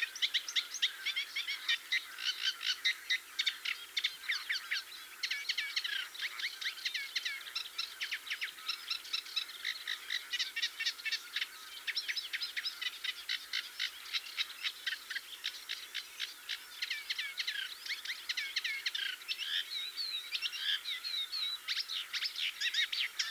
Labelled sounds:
Eurasian Reed Warbler (Acrocephalus scirpaceus)
- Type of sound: song